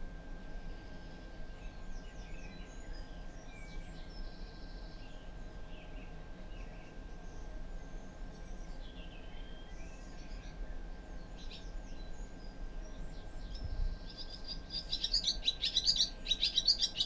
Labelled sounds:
Barn Swallow (Hirundo rustica)
- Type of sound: song